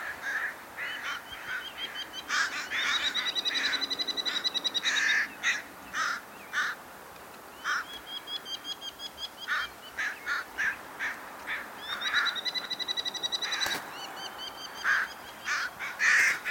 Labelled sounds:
Merlin (Falco columbarius)
- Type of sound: alarm call
- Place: Port Townsend, Jefferson County, Washington, United States
- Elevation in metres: 20
- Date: 2021-07-08 08:00
- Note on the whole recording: two birds; extensive interaction with American Crows around nest site where they fledged a chick a few days later